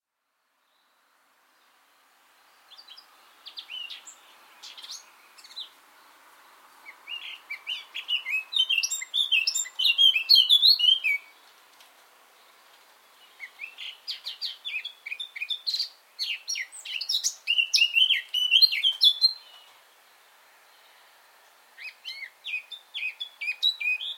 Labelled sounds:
Eurasian Blackcap (Sylvia atricapilla)
- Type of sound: song
- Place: Vence (Chartreuse), France
- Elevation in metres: 750
- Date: 2010-07-05 20:00